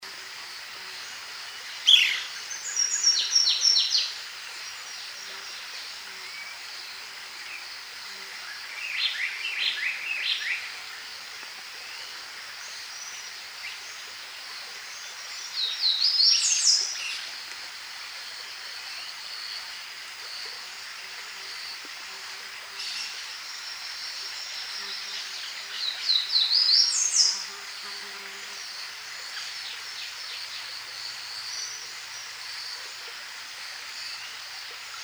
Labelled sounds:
Scaled Woodcreeper (Lepidocolaptes squamatus)
- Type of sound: call
- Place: Pirapora, MG. Córrego dos Ovos, Brazil
- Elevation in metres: 500
- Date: 1999-12-17 06:55
- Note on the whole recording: gallery forest - 2 calls, at beginning and end of cut - head uniform brown, with no spotting